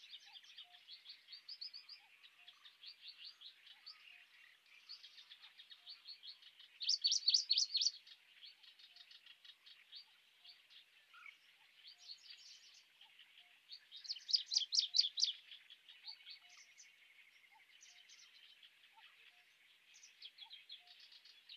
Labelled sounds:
Black-browed Reed Warbler (Acrocephalus bistrigiceps)
- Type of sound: song